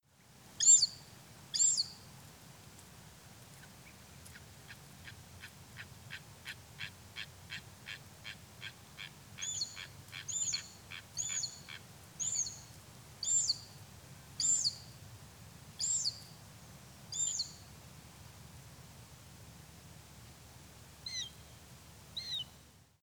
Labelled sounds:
Western Marsh Harrier (Circus aeruginosus)
- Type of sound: flight call
- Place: Göksu deltası, Silifke, Mersin, Turkey
- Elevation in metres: 0
- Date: 2020-12-20 13:45